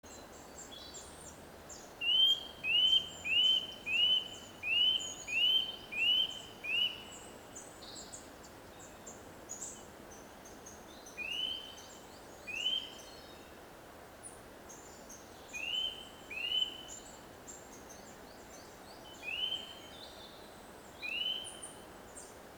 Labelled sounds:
Eurasian Nuthatch (Sitta europaea)
- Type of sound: call, song
- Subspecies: rubiginosa
- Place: Lerik, Ardabil Province, Azerbaijan
- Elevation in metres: 1100
- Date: 2019-04-05 18:00